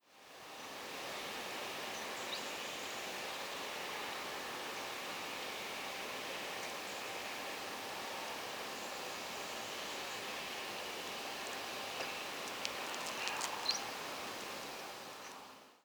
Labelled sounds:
Common Chiffchaff (Phylloscopus collybita)
- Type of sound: nocturnal flight call
- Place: Tarnos, Landes, Nouvelle-Aquitaine, France
- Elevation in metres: 40
- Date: 2020-09-20 06:06
- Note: Filters used : high pass filter : 2000 kHz - 12 dB, amplify : 15 dB, fade in, fade out